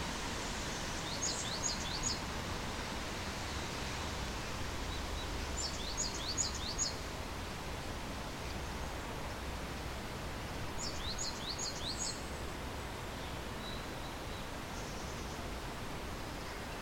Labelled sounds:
Coal Tit (Periparus ater)
- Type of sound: song